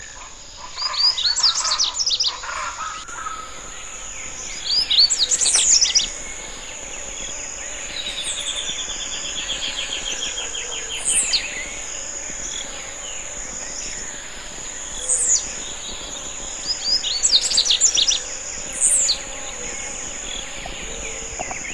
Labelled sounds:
Yellow-bellied Seedeater (Sporophila nigricollis)
- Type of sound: song
- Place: Canoabo area, Carabobo, Venezuela
- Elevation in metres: 200
- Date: 1996-08-14 08:00
- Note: ID certainty 100%. (Archiv. tape 46 side B track 5 seq. A)